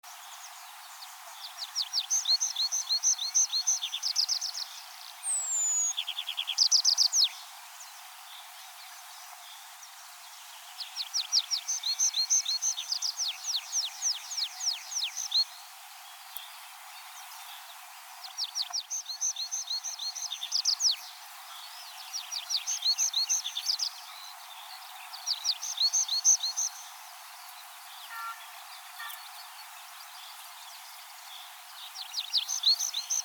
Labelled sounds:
Tree Pipit (Anthus trivialis)
- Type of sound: song
- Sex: male
- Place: Novocheboksarsk, gorod Novocheboksarsk, Chuvashia, Russian Federation
- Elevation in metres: 80
- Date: 2014-05-27 10:00
- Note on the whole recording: В лугах